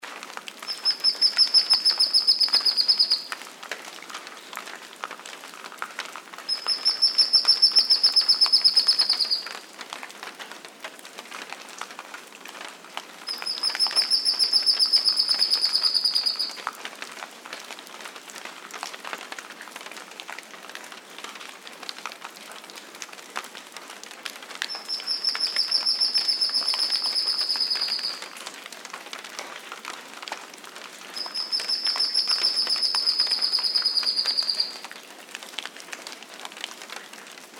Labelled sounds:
Roraiman Antbird (Myrmelastes saturatus)
- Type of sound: song
- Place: La Escalera, Sierra de Lema, Bolívar, Venezuela
- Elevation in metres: 950
- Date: 2008-03-07 08:11